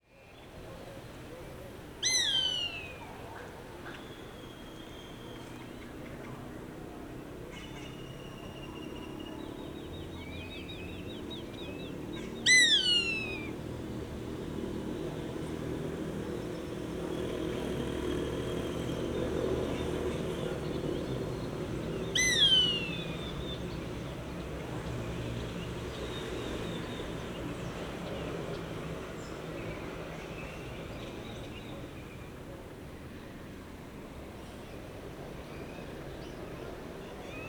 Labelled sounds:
Grey Hawk (Buteo plagiatus)
- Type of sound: call, flight call
- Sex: female, male
- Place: Mérida, Merida, Yucatán, Mexico
- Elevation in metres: 10
- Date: 2017-05-23 09:00
- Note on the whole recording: Recorder microphone parabolic Ornitronik stereo and zoom h4n pro